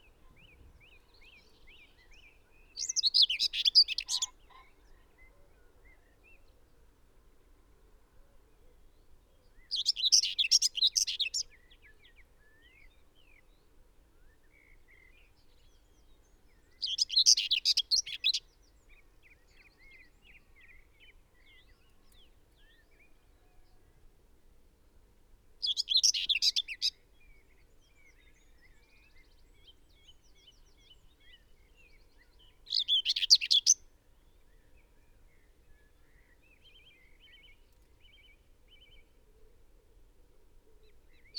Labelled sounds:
Common Whitethroat (Curruca communis)
- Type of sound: song